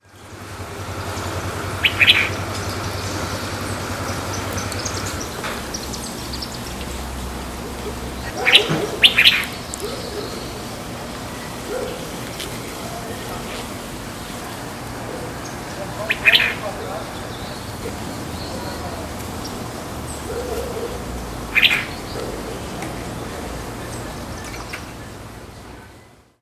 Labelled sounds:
Olivaceous Elaenia (Elaenia mesoleuca)
- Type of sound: song
- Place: Gramado, Rio Grande do Sul state, Brazil
- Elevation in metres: 850
- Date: 2013-10-28 08:00